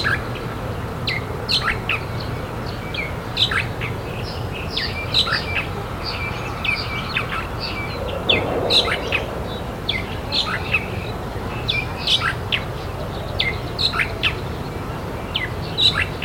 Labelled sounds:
San Cristobal Mockingbird (Mimus melanotis)
- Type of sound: song